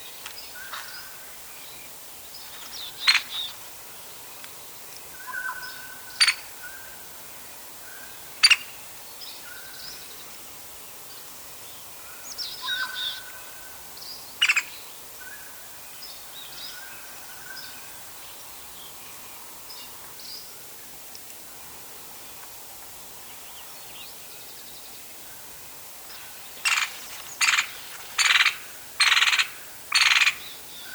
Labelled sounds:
White-headed Woodpecker (Leuconotopicus albolarvatus)
- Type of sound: call